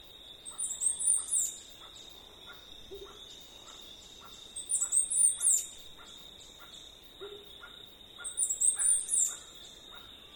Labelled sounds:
Chestnut-capped Brushfinch (Arremon brunneinucha)
- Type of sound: song